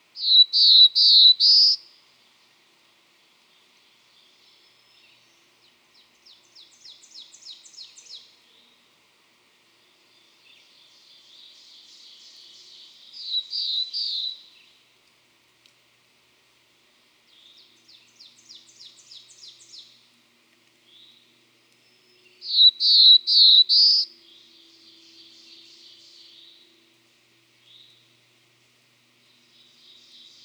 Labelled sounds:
Black-throated Blue Warbler (Setophaga caerulescens)
- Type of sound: song